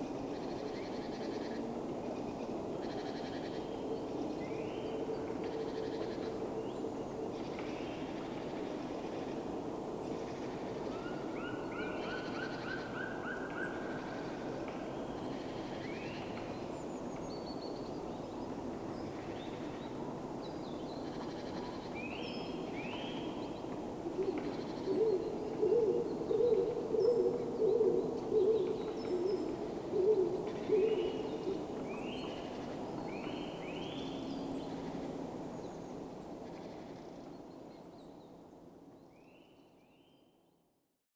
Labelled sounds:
Stock Dove (Columba oenas)
- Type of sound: song